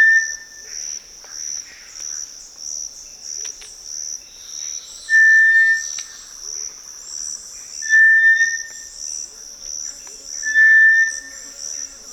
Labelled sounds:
Cinereous Tinamou (Crypturellus cinereus)